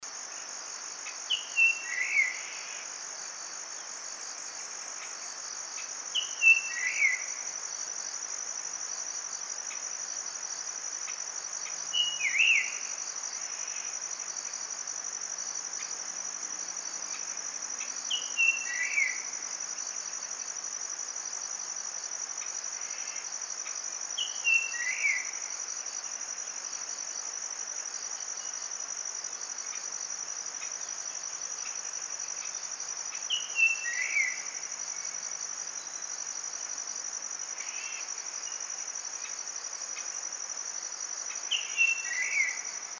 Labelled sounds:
Philippine Bulbul (Hypsipetes philippinus)
- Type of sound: song
- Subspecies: saturatior
- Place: Maragusan (San Mariano) (near Maragusan), Compostela Valley, Davao Region, Philippines
- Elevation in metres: 750
- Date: 2020-02-13 17:38